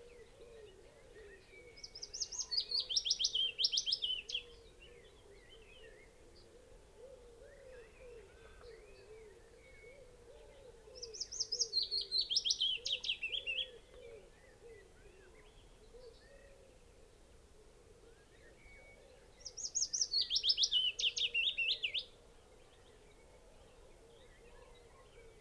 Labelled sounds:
Willow Warbler (Phylloscopus trochilus)
- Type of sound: song